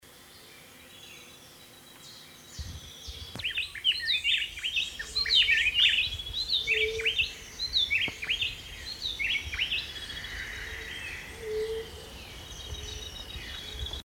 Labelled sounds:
Grey-breasted Wood Wren (Henicorhina leucophrys)
- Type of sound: song
- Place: Magdalena: San Lorenzo ridge, Sierra Nevada de Santa Marta, Colombia
- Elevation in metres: 1950
- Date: 2007-02-11 06:06
- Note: Both anachoreta and bangsi? Humid forest. Krabbe (2008) cut 28. Tape reference: A 143-145